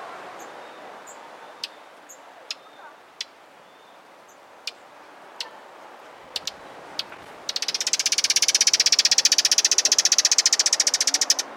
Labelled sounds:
Seychelles Fody (Foudia sechellarum)
- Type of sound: call